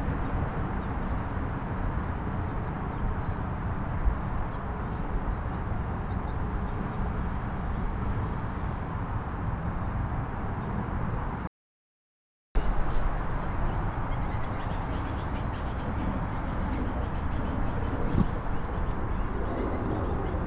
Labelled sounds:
Anaxipha exigua
- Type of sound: calling song